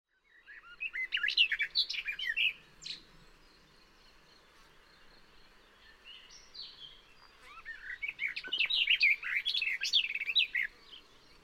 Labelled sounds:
Garden Warbler (Sylvia borin)
- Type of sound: song
- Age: adult
- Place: Arrondissement de Chalon-sur-Saône (near Longepierre), Saône-et-Loire, Bourgogne-Franche-Comté, France
- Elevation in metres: 180
- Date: 2022-05-15 09:30
- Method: in the hand